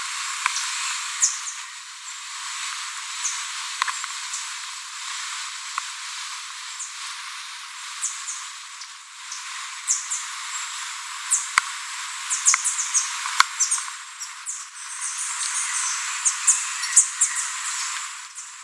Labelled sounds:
Yellow-backed Tanager (Hemithraupis flavicollis)
- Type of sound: call
- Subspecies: melanoxantha
- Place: São Vicente Ferrer, São Vicente Ferrer, Pernambuco, Brazil
- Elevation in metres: 500
- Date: 2015-02-17 14:52
- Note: subspecies assumed from location